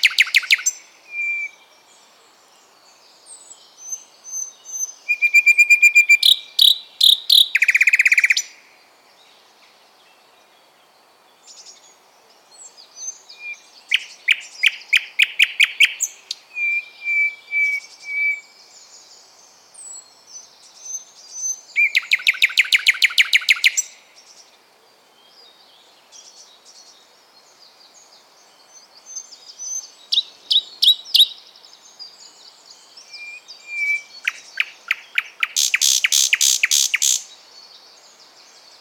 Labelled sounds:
Thrush Nightingale (Luscinia luscinia)
- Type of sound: song